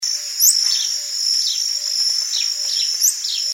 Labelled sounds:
Rufous-breasted Hermit (Glaucis hirsutus)
- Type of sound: flight call
- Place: Reserva Ecológica de Guapiaçu, RJ, Brazil
- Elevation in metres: 50
- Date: 2005-04-09 09:00